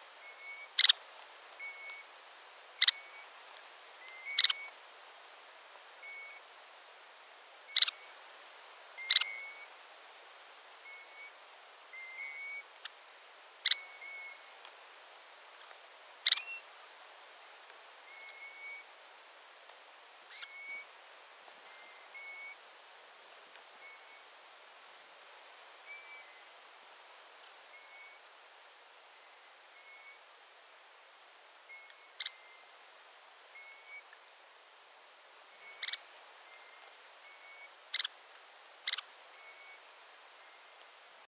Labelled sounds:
Red-necked Phalarope (Phalaropus lobatus)
- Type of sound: call